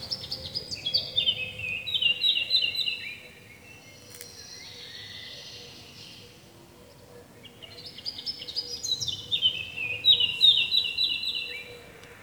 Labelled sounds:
Eurasian Blackcap (Sylvia atricapilla)
- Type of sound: song
- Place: Cossato, Provincia di Biella, Piemonte, Italy
- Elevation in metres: 260
- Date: 2023-06-11 16:00